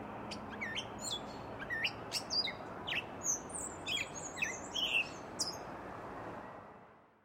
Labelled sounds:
Grey Catbird (Dumetella carolinensis)
- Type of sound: song
- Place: Northern Woods in Central Park, New York City, New York, United States
- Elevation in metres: 10
- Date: 2018-05-11 11:00